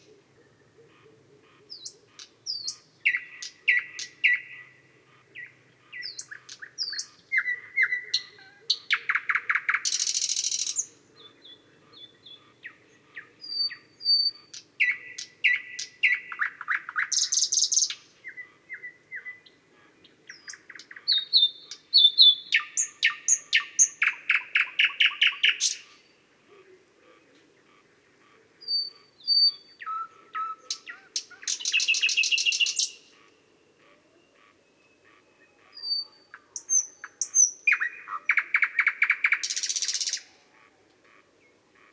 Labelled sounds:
Thrush Nightingale (Luscinia luscinia)
- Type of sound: song
- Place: Penderi, Valles pagasts, Latvia
- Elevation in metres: 40
- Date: 2006-06-04 00:05